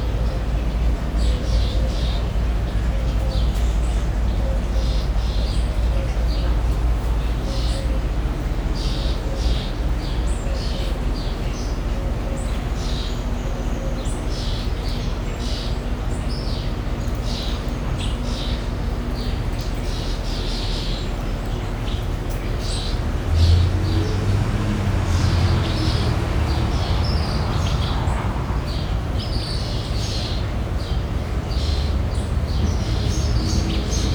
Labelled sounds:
Palmchat (Dulus dominicus)
- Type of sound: call